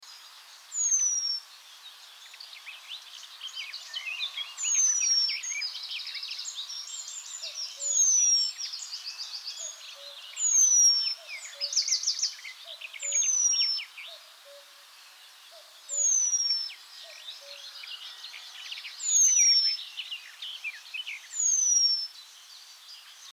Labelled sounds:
Eurasian Penduline Tit (Remiz pendulinus)
- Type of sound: call
- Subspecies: pendulinus
- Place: Zoutkamperril, Lauwersmeer, Friesland, Netherlands
- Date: 2009-05-04
- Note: call of unmated male near nest